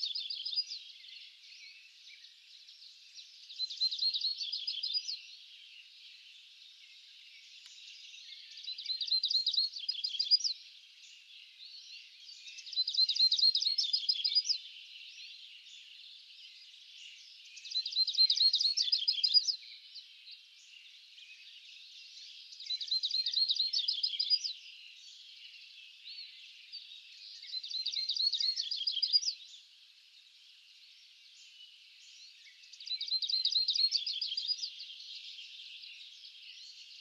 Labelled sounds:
Audubon's Warbler (Setophaga auduboni)
- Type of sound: song